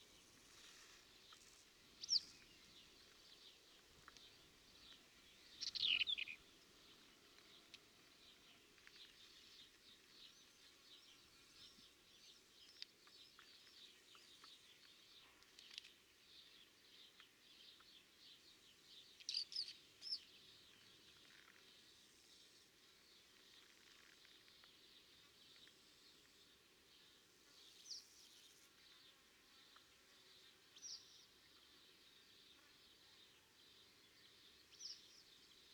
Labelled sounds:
Western Black-eared Wheatear (Oenanthe hispanica)
- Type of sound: song